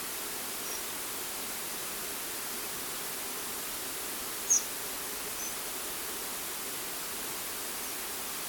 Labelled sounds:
European Pied Flycatcher (Ficedula hypoleuca)
- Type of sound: flight call, nocturnal flight call
- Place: Cabranosa, Sagres, Vila do Bispo, Faro, Portugal
- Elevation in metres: 60
- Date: 2020-09-14 02:30